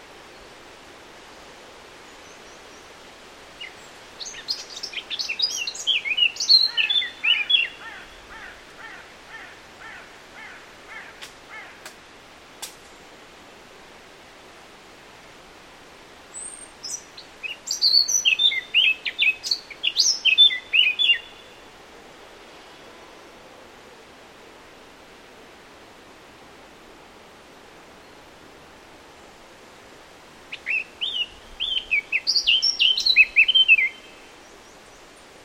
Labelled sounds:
Eurasian Blackcap (Sylvia atricapilla)
- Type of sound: song